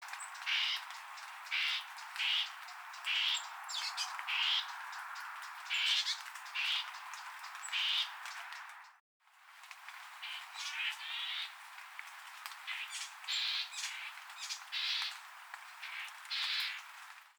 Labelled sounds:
Common Whitethroat (Curruca communis)
- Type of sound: alarm call
- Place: Mława (near Mlawa), Mława County, Masovian Voivodeship, Poland
- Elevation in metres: 140
- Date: 2013-08-09 07:00
- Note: Habitat: garden. Birds in the bush near the juveniles. Recording filtered